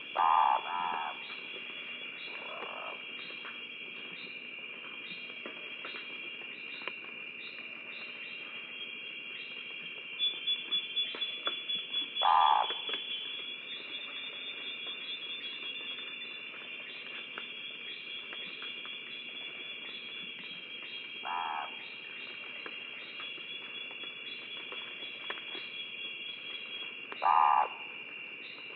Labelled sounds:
Moluccan Scops Owl (Otus magicus)
- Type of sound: call
- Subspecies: leucospilus
- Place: Foli, Halmahera, Indonesia
- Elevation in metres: 120
- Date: 2017-07-07 20:00